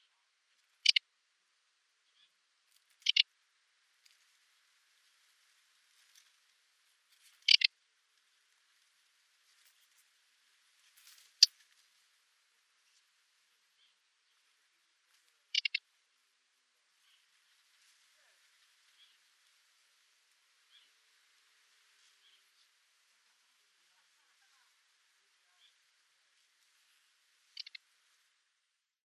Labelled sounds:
Sedge Warbler (Acrocephalus schoenobaenus)
- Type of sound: alarm call